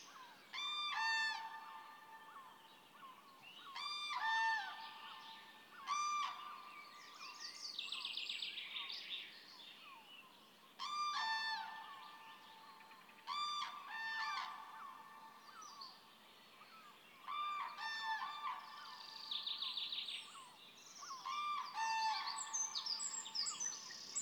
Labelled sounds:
Common Crane (Grus grus)
- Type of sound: call
- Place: Fullerö naturreservat, Västerås, Sweden
- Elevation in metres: 20
- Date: 2015-04-11 08:02
- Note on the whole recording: Loud calls from two birds standing on a field some 100 m away